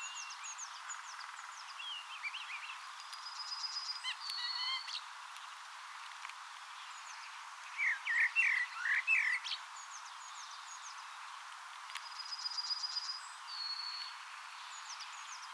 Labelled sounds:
Common Starling (Sturnus vulgaris)
- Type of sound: song